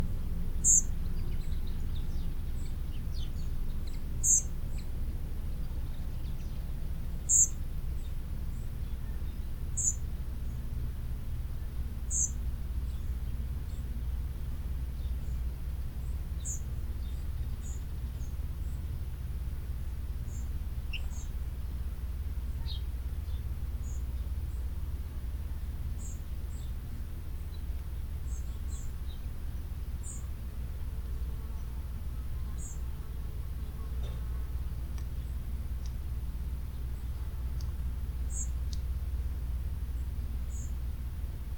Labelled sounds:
Mediterranean Flycatcher (Muscicapa tyrrhenica)
- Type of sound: call
- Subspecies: tyrrhenica
- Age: adult
- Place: Lipari (near Filicudi Porto), Provincia di Messina, Sicilia, Italy
- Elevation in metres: 200
- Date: 2021-07-13 07:55